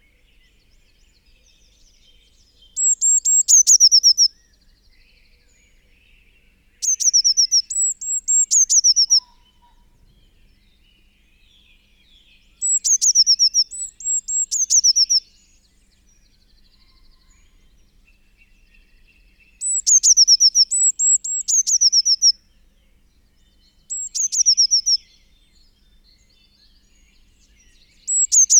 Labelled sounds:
Eurasian Blue Tit (Cyanistes caeruleus)
- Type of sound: song